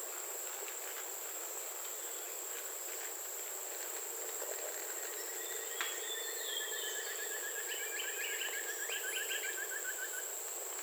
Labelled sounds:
Sooty-headed Tyrannulet (Phyllomyias griseiceps)
- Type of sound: daytime song